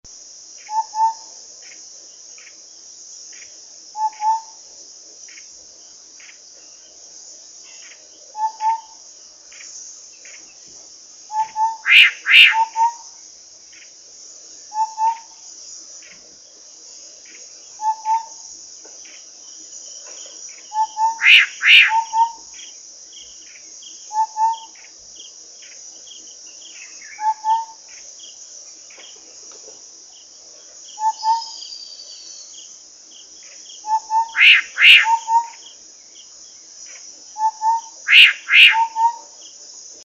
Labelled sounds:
Tropical Boubou (Laniarius major)
- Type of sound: call
- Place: South Luangwa National Park Home, Zambia
- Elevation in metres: 510
- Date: 2003-11-15 06:00
- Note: An unusual 'hoopoe-like' call that I haven't recorded anywhere else